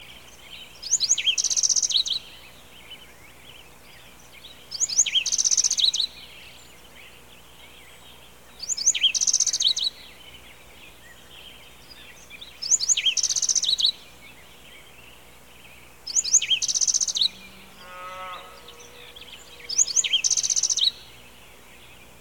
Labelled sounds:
Yellow-eyed Junco (Junco phaeonotus)
- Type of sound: song
- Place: Cerro El Potosi, Nuevo Leon 2000 -, Mexico
- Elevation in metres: 3700
- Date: 2000-05-31 16:00